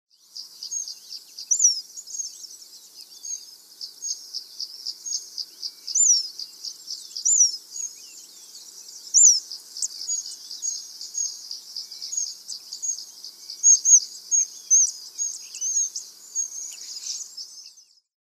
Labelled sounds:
Swee Waxbill (Coccopygia melanotis)
- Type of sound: call
- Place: Kirstenbosch Botanical Garden, Cape Town, Western Cape, South Africa
- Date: 2017-10-02 09:00